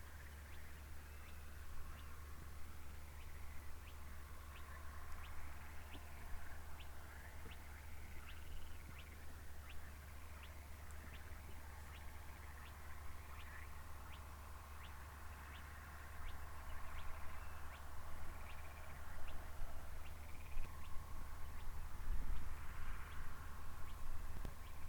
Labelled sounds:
Spotted Crake (Porzana porzana)
- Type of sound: song